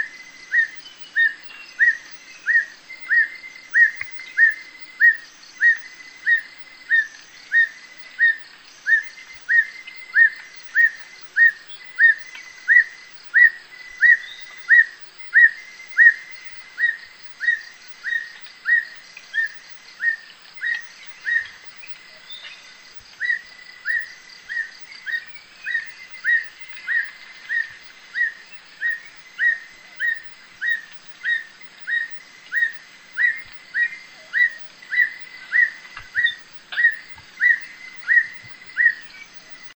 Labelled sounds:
Black Bushbird (Neoctantes niger)
- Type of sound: song